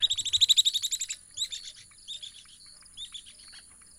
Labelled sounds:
Long-billed Dowitcher (Limnodromus scolopaceus)
- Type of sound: alarm call
- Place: Privanzas Los Mochis Ahome, Sinaloa, Mexico
- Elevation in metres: 10
- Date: 2019-08-03 07:30